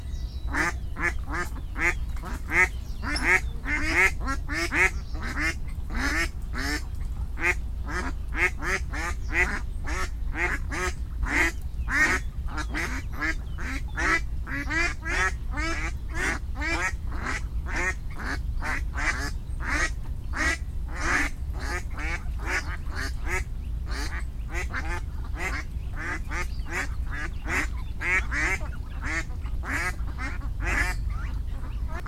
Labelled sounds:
Mallard (Anas platyrhynchos)
- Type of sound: alarm call
- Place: Jakubovské rybníky, Slovakia
- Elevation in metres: 146
- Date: 2012-06-19 7:02
- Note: warning call about 20 ex